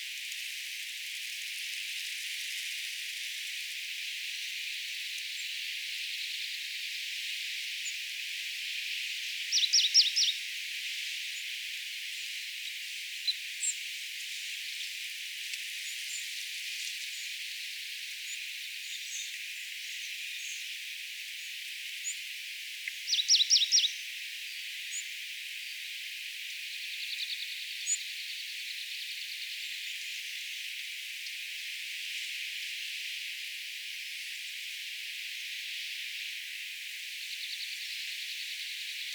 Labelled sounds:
Dusky Warbler (Phylloscopus fuscatus)
- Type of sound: song